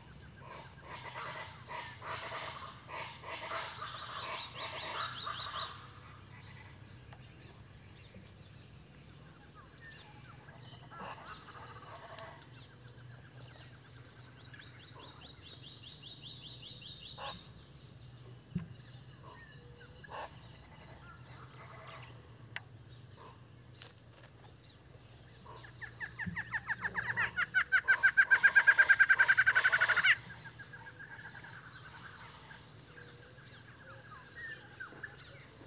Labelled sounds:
Barred Antshrike (Thamnophilus doliatus)